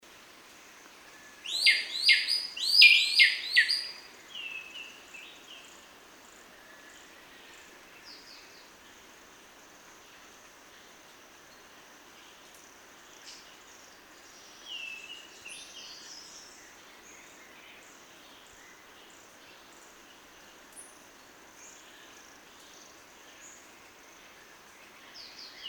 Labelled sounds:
Cinnamon-vented Piha (Lipaugus lanioides)
- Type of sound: song
- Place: Parque do Zizo, Sao Paulo state, Brazil
- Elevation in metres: 650
- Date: 2006-11-09 09:37
- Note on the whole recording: Humid forest. Singing at 40 sec intervals